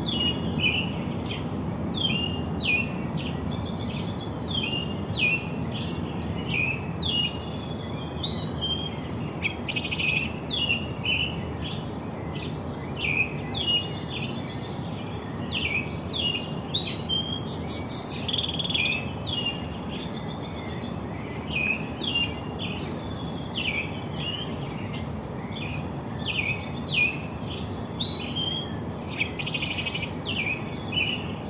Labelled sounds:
Song Sparrow (Melospiza melodia)
- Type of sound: song